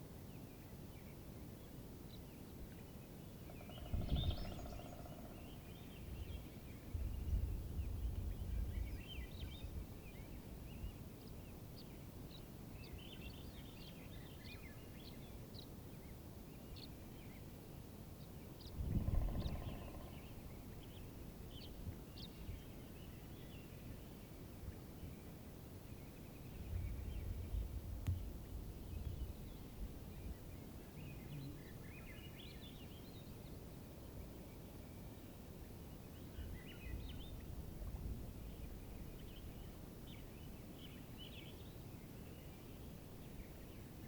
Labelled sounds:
Swainson's Thrush (Catharus ustulatus)